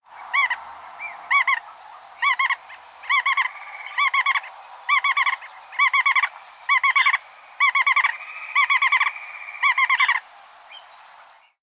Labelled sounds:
Unicolored Tapaculo (Scytalopus unicolor)